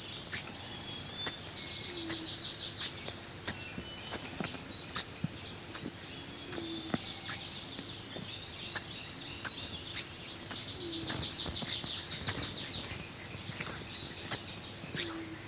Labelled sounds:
Piura Hemispingus (Sphenopsis piurae)
- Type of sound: dawn song